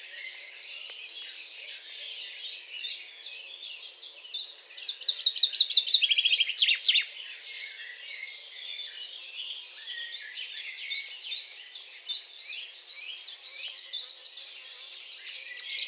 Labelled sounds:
Common Chaffinch (Fringilla coelebs)
- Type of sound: song